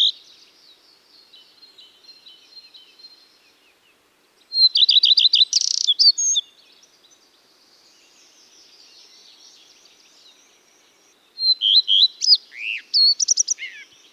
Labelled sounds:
Common Redstart (Phoenicurus phoenicurus)
- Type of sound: song